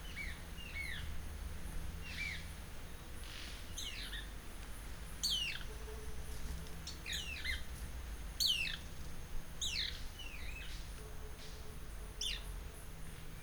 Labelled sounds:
Golden-collared Manakin (Manacus vitellinus)